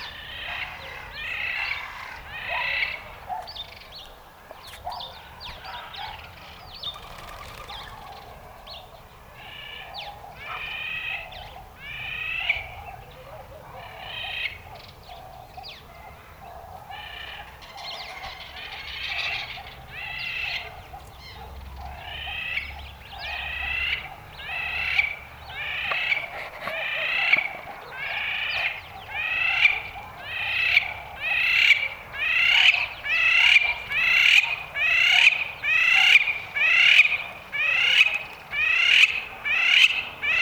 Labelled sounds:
Crowned Lapwing (Vanellus coronatus)
- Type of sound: alarm call, call
- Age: adult
- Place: Fleurdal, Bloemfontein, Free State, South Africa
- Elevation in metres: 1400
- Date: 2020-05-16 18:00